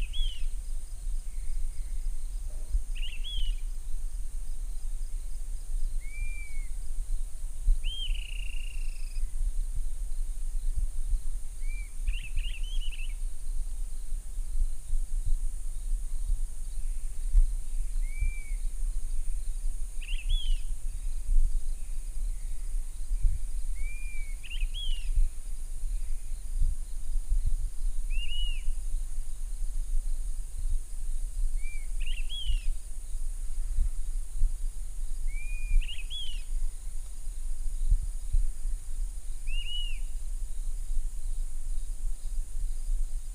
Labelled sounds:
Dusky-capped Flycatcher (Myiarchus tuberculifer)